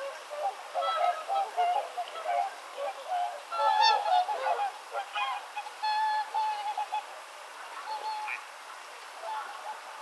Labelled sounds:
Whooper Swan (Cygnus cygnus)